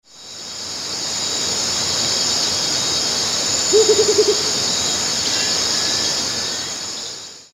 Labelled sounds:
Rufous Motmot (Baryphthengus martii)
- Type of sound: call
- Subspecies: semirufus
- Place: Esmeraldas: 23 road km NNW Alto Tambo, 2 km N main road, Ecuador
- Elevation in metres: 250
- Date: 2002-02-15 6:07